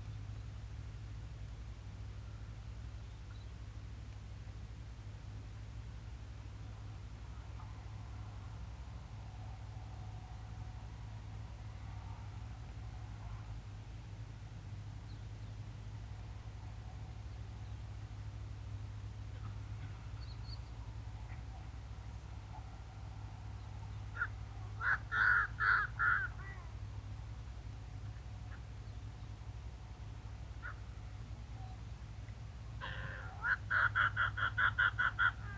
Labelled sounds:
Slender-billed Gull (Chroicocephalus genei)
- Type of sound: call